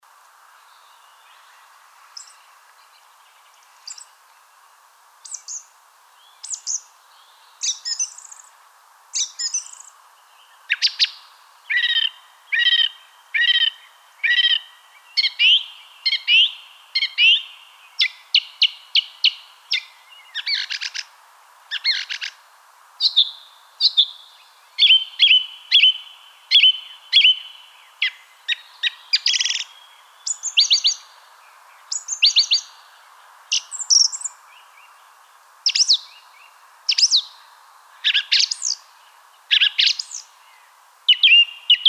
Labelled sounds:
Song Thrush (Turdus philomelos)
- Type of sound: song
- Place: Meadow Nannhofen, Oberbayern, Bayern, Germany
- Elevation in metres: 550
- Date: 2018-04-07 20:30